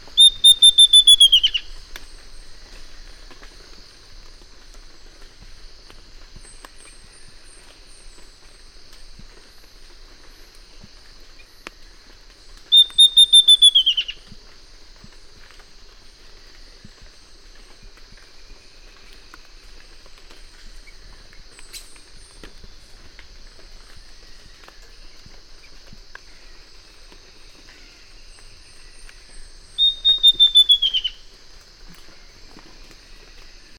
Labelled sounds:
Southern Chestnut-tailed Antbird (Sciaphylax hemimelaena)